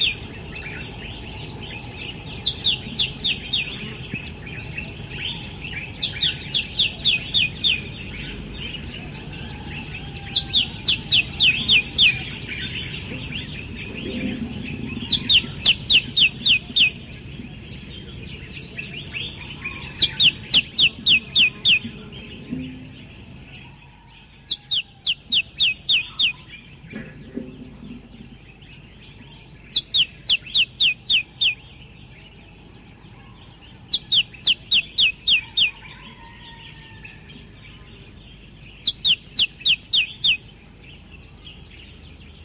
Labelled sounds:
Splendid Sunbird (Cinnyris coccinigastrus)
- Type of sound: song